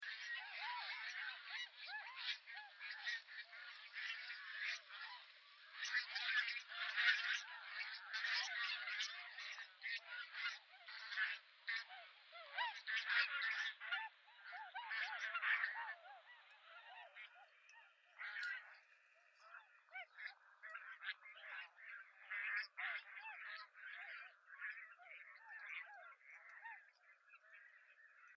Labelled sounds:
Swan Goose (Anser cygnoides)
- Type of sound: call
- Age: adult
- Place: Dongtan Nature Reserve, Chongming Island, Jiangsu Province, China
- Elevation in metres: 0
- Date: 2019-02-22 07:00